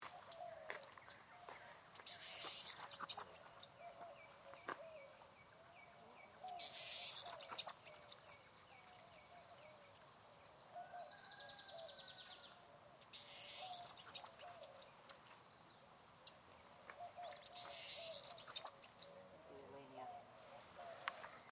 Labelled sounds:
Bananaquit (Coereba flaveola)
- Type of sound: song
- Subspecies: portoricensis
- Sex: male
- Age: adult
- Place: La Parguera, Palmarejo, Lajas, Puerto Rico
- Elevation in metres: 0
- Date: 2023-02-17 06:30
- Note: About 5m away in coastal scrub forest